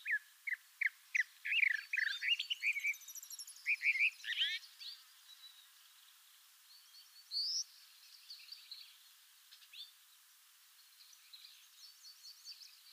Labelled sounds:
Northern Mockingbird (Mimus polyglottos)
- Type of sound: song